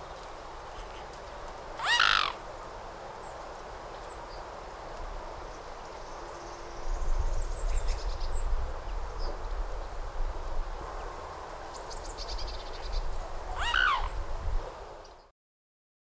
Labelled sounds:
Mute Swan (Cygnus olor)
- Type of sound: call